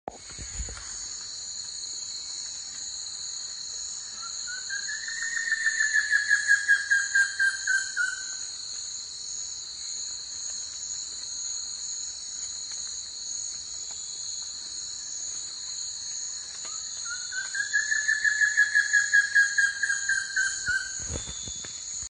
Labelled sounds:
Buff-throated Woodcreeper (Xiphorhynchus guttatus)
- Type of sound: song
- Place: Tefé, Amazonas, Brazil
- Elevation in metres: 70
- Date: 2017-09-06 08:00